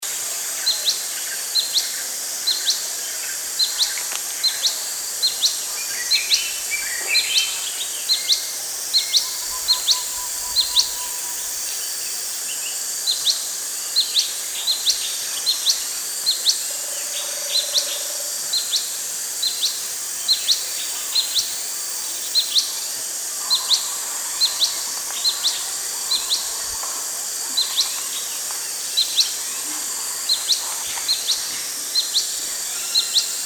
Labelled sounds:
Violet Cuckoo (Chrysococcyx xanthorhynchus)
- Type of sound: song
- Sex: male
- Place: Cát Tiên National Park, Vietnam
- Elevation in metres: 130
- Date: 2018-03-23 14:45
- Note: One perched high in big tree, at forest edge at Park HQ